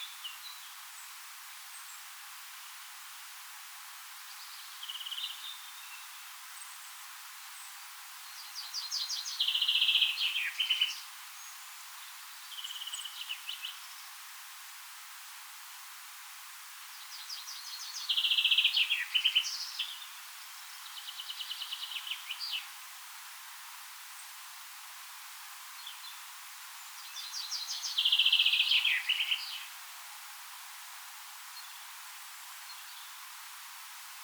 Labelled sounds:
Common Chaffinch (Fringilla coelebs)
- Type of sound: song